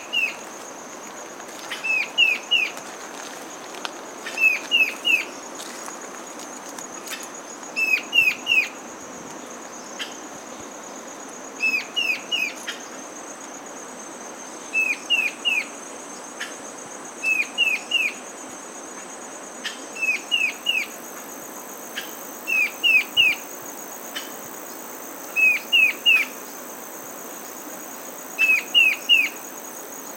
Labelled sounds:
Peruvian Warbling Antbird (Hypocnemis peruviana)
- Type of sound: call